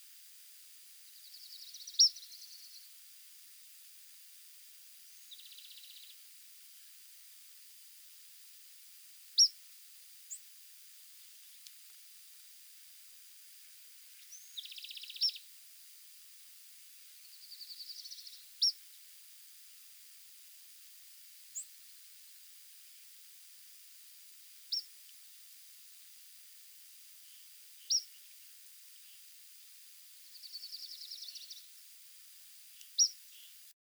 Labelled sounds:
Vermilion Flycatcher (Pyrocephalus obscurus)
- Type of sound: call